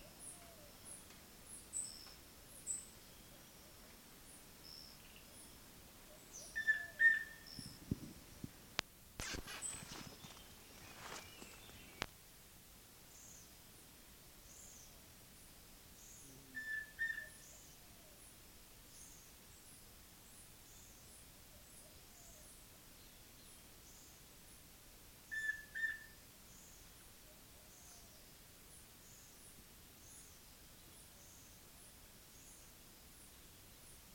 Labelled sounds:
Rufous-breasted Antthrush (Formicarius rufipectus)
- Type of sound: song